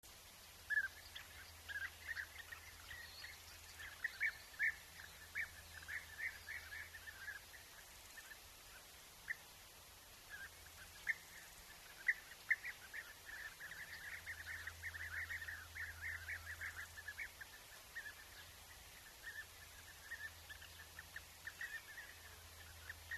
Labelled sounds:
European Bee-eater (Merops apiaster)
- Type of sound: call, flight call
- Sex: female, male
- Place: espartinas, sevilla, andalucía, Spain
- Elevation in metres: 140
- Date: 2017-05-14